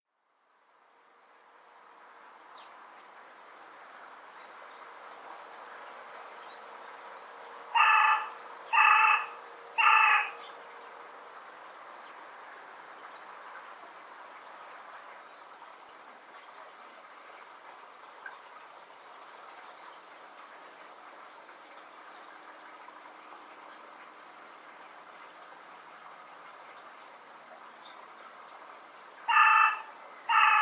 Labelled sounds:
Carrion Crow (Corvus corone)
- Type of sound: call
- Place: Arnhem, Arnhem, Gelderland, Netherlands
- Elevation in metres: 10
- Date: 2017-09-16 08:27